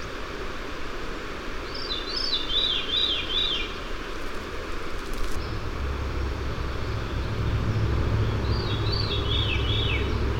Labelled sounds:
Veery (Catharus fuscescens)